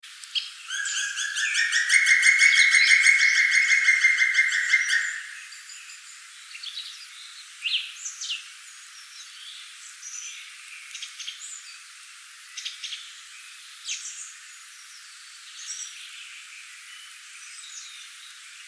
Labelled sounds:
Black Woodpecker (Dryocopus martius)
- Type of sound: song
- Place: Augsburg, Siebentischwald, (ObgaWe), Germany
- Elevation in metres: 500
- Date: 2013-04-06 08:30
- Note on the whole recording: in mixed forest - sound was trapped ...habi: 'Obstga.we-Wald-Süd 2' bird belaongs to: XC129314 - song at the begining and the end of recording